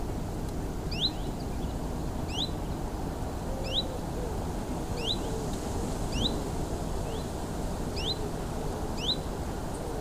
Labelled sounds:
Common Chiffchaff (Phylloscopus collybita)
- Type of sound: call
- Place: Hobro, Mariagerfjord Municipality, North Denmark Region, Denmark
- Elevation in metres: 20
- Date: 2022-08-11 19:48